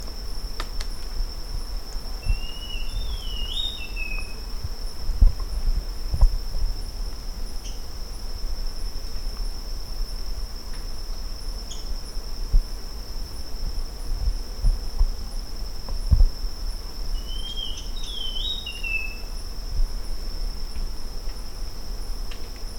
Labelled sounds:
Foothill Schiffornis (Schiffornis aenea)
- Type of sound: song
- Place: Canaan - Ratachal 1, Peru
- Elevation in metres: 2100
- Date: 2022-07-11 11:30